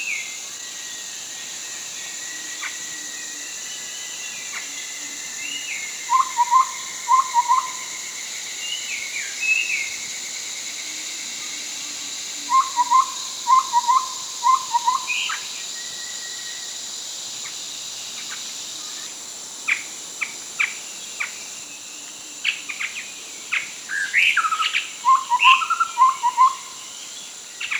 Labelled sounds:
Chestnut-rumped Babbler (Stachyris maculata)